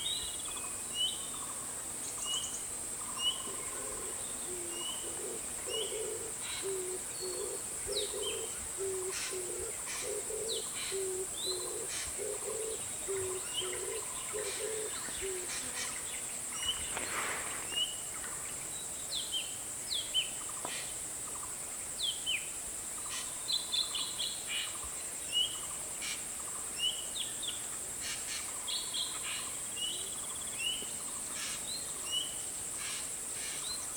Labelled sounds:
Ashy Drongo (Dicrurus leucophaeus)